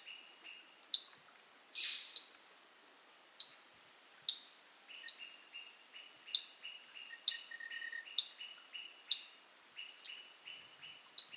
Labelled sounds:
Louisiana Waterthrush (Parkesia motacilla)
- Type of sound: call